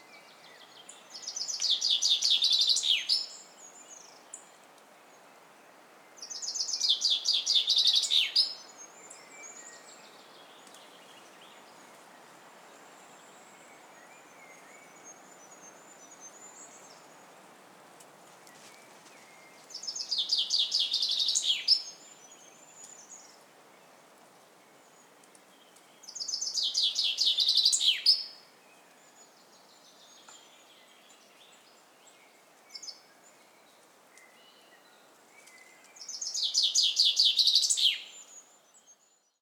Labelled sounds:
Common Chaffinch (Fringilla coelebs)